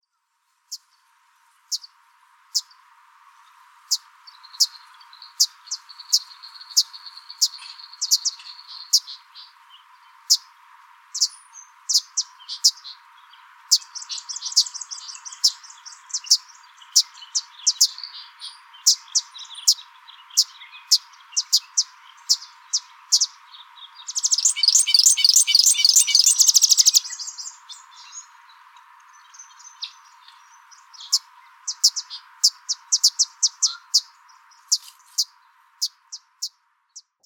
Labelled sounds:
Southern Red Bishop (Euplectes orix)
- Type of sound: call
- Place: City of Matlosana (near Klerksdorp), Southern DC, North West, South Africa
- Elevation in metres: 1300
- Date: 2021-12-23 15:30